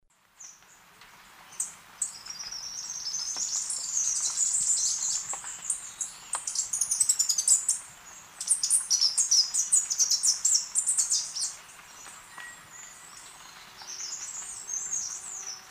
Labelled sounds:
Three-striped Warbler (Basileuterus tristriatus)
- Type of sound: call
- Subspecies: daedalus
- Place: Pichincha: 1-4 km SSW of Tandayapa, Ecuador
- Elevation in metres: 1900